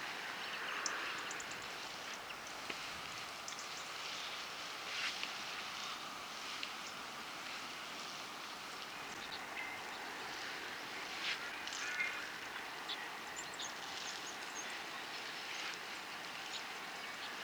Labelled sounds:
Common Redpoll (Acanthis flammea)
- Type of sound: flight call